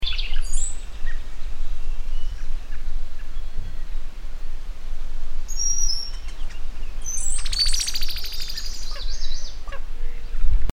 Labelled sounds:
Brown-headed Cowbird (Molothrus ater)
- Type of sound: call, song
- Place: 3 km south of Fishing Lake, SK, Canada
- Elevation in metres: 550
- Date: 2013-06-16 18:31